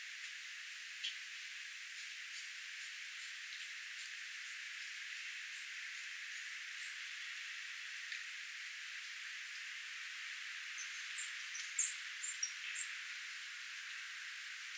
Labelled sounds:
Eurasian Blue Tit (Cyanistes caeruleus)
- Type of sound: call